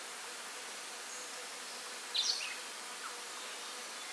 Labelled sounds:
Orange-billed Nightingale-Thrush (Catharus aurantiirostris)
- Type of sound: call
- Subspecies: clarus
- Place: Km 260 on Hwy 16 to Yecora, Sonora, Mexico
- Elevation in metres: 1700
- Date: 2015-08-15 07:35